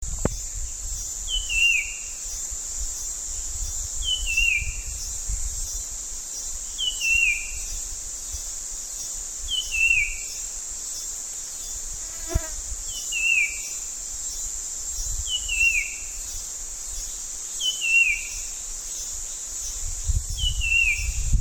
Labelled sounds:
Puff-throated Babbler (Pellorneum ruficeps)
- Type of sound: call
- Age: adult
- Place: Mongyai, Lashio, Shan, Myanmar
- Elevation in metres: 1000
- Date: 2023-07-17 09:00